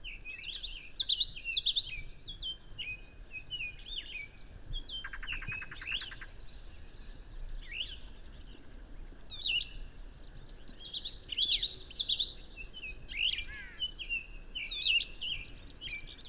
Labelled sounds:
Summer Tanager (Piranga rubra)
- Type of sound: song
- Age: adult
- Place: Meadow Valley Wash, Lincoln County, Nevada, United States
- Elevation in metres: 1200
- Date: 2021-05-11 07:00
- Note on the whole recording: Recording is normalized and shortened at the end. Riparian habitat with cottonwood, box elder, willow, and juniper